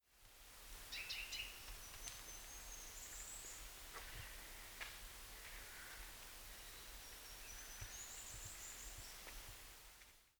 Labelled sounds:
Goldcrest (Regulus regulus)
- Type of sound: song
- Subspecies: azoricus
- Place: Açores, Portugal
- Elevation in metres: 600
- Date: 2018-06-16 11:00